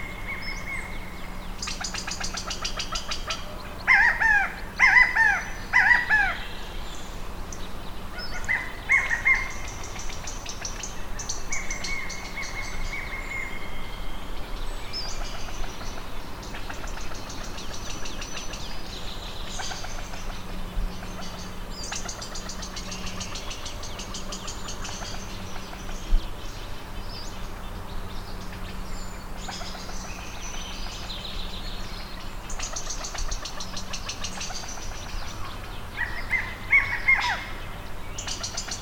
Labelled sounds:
California Quail (Callipepla californica)